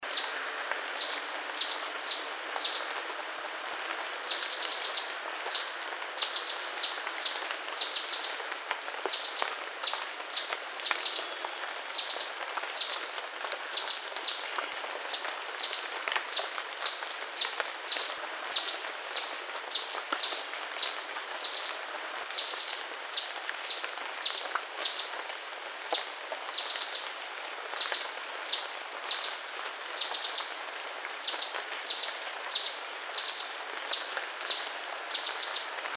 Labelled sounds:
Grey-headed Canary-flycatcher (Culicicapa ceylonensis)
- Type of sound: call
- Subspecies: calochrysea
- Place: Melghat Tiger Reserve, Maharashtra, India
- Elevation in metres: 650
- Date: 2014-01-24 17:21
- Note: Natural calls just before it got dark